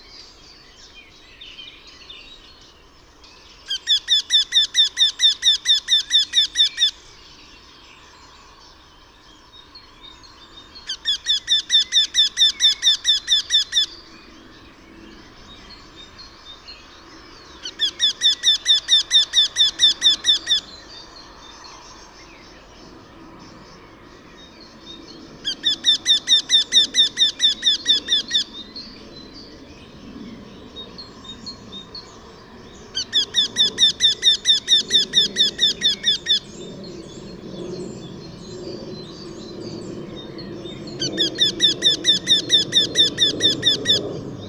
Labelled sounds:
Eurasian Wryneck (Jynx torquilla)
- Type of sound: song
- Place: Neckartailfingen, Ziegelhalde, Stuttgart, Baden-Württemberg, Germany
- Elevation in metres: 320
- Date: 2023-04-30 8:00